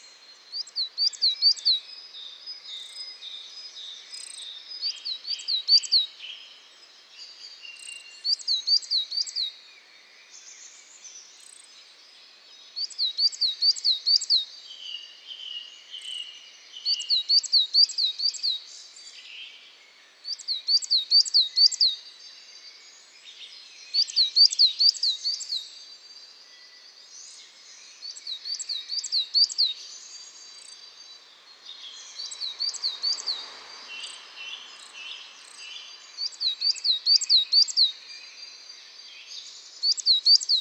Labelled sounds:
Coal Tit (Periparus ater)